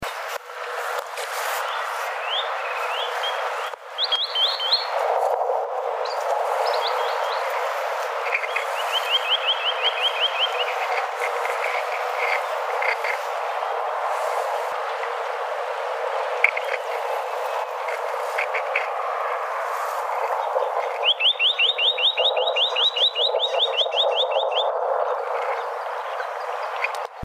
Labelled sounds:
Spotted Sandpiper (Actitis macularius)
- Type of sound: call, song
- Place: Cheyenne, Laramie, Wyoming, United States
- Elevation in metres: 1800
- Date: 2013-05-05 09:00